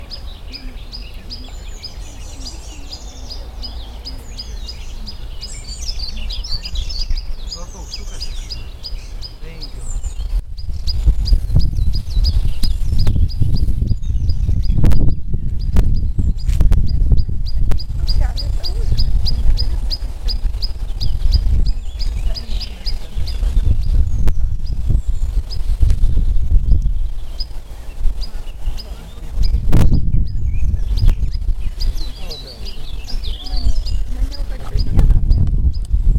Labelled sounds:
European Pied Flycatcher (Ficedula hypoleuca)
- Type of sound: alarm call
- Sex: female
- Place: Verkių seniūnija (near Vilnius), Vilniaus miesto savivaldybė, Vilnius County, Lithuania
- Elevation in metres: 110
- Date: 2014-05-25 12:00
- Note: A female, extremely allarmed by a Eurasian Wryneck exploring a cavity in an apple tree just below a box that she was using